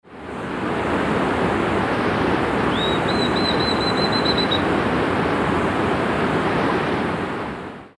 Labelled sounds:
Barred Becard (Pachyramphus versicolor)
- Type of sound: song
- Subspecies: versicolor
- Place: Napo: 4.5 km below Oyacachi, Ecuador
- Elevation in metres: 3000
- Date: 1996-01-11 08:05